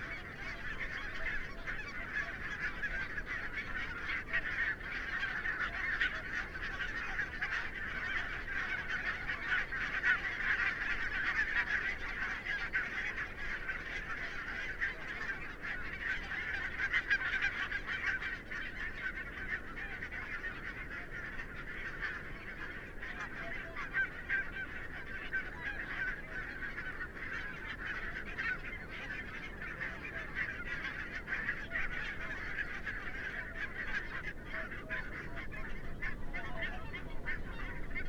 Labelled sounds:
Barnacle Goose (Branta leucopsis)